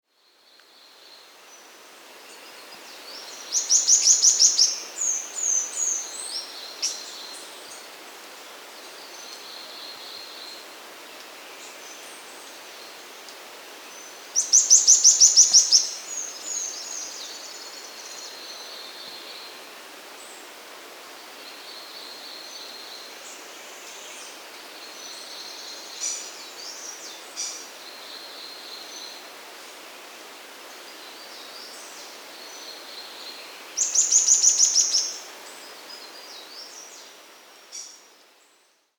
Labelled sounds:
Streaked Xenops (Xenops rutilans)
- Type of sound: song
- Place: Cotiporã, Rio Grande do Sul, Brazil
- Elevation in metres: 609
- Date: 2012-10-05 09:22